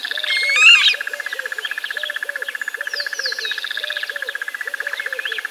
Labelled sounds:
Golden-tailed Woodpecker (Campethera abingoni)
- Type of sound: call
- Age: adult
- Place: City of Matlosana (near Hartbeesfontein), Southern DC, North West, South Africa
- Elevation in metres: 1400
- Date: 2021-01-08 06:30
- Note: Giving single from thick thornveld